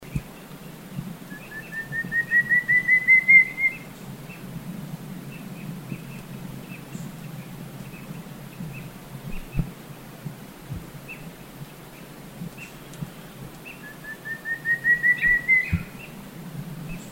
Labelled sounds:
Speckle-breasted Antpitta (Cryptopezus nattereri)
- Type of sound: song
- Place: Juquitiba, São Paulo, Brazil
- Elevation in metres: 700
- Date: 2011-04-06 06:00
- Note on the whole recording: FNJV 30340